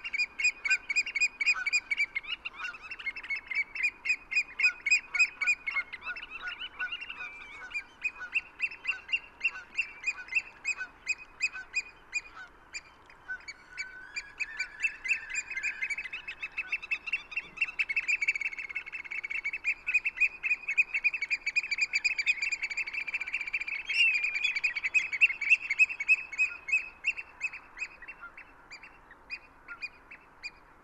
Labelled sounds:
Eurasian Oystercatcher (Haematopus ostralegus)
- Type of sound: call